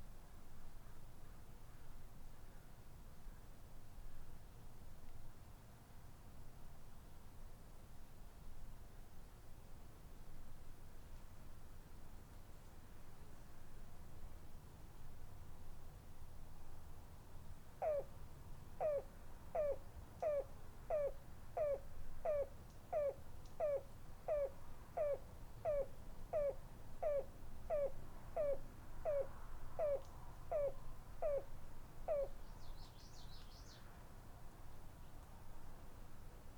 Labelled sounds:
Yellow-billed Cuckoo (Coccyzus americanus)
- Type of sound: call